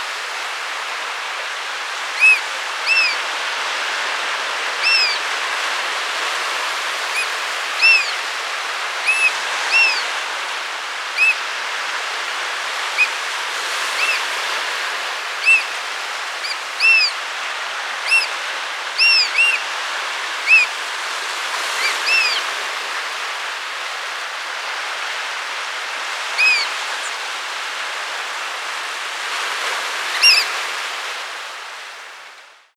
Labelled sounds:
Black Oystercatcher (Haematopus bachmani)
- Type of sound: call